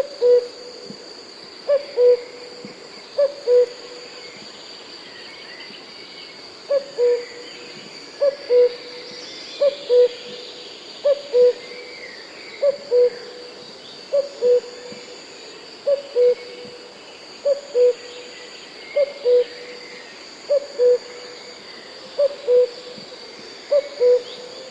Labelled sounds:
Common Cuckoo (Cuculus canorus)
- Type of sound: song